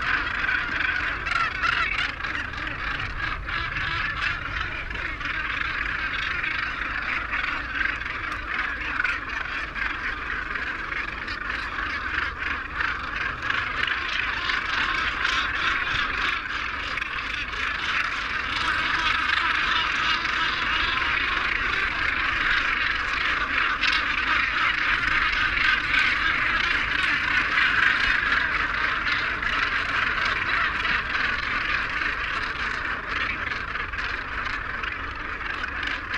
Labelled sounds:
Northern Gannet (Morus bassanus)